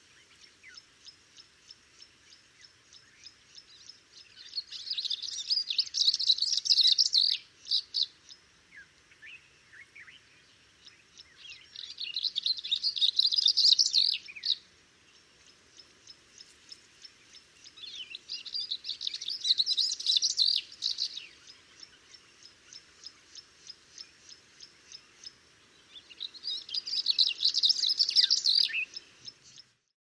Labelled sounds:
Cape Grassbird (Sphenoeacus afer)
- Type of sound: song